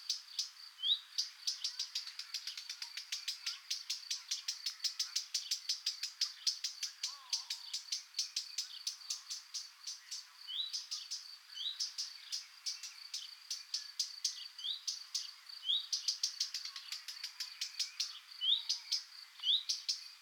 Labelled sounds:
Common Redstart (Phoenicurus phoenicurus)
- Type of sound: alarm call